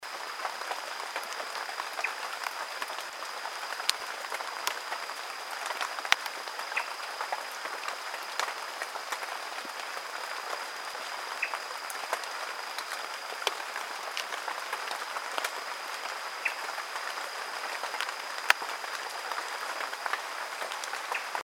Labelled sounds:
Forest Honeyeater (Microptilotis montanus)
- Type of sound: call
- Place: Tanah Rubu, Manokwari Regency, West Papua, Indonesia
- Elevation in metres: 1700
- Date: 2018-11-29 15:25
- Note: Single foraging bird in a downpour